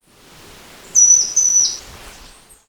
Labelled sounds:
Greenish Elaenia (Myiopagis viridicata)
- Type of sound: call
- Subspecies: jaliscensis
- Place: Volcan de Fuego, E slope, Jalisco, Mexico
- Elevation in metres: 1980